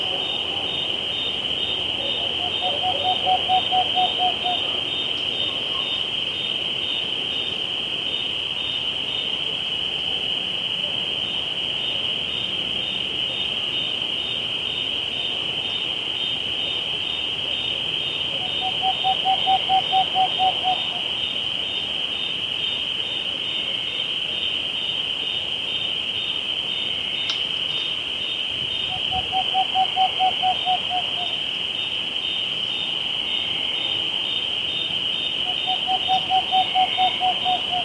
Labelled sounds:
Whiskered Screech Owl (Megascops trichopsis)
- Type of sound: song
- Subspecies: trichopsis
- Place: Uruapan, Michoacán, Mexico
- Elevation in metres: 1900
- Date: 2017-03-21 20:31
- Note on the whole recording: Plantación de aguacate con borde de bosque de pino-encino a unos 200m. Sonido amplificado 30db y filtrado High pass